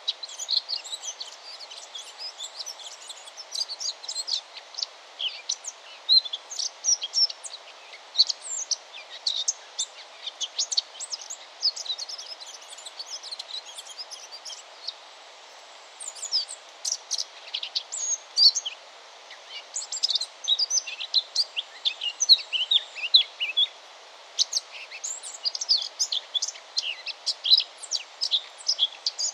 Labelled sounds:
Eurasian Blackcap (Sylvia atricapilla)
- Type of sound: song